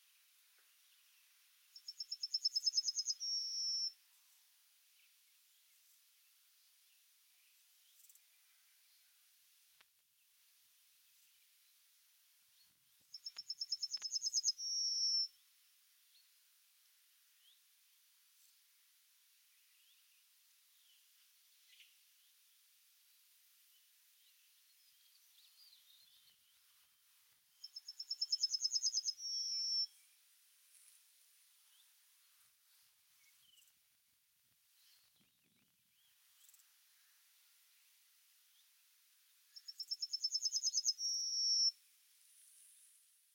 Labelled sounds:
Yellowhammer (Emberiza citrinella)
- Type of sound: song